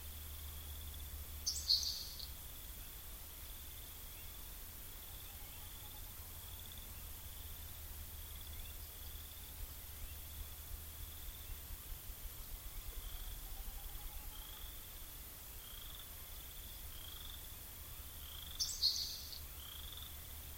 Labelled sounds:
Nelson's Sparrow (Ammospiza nelsoni)
- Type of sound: song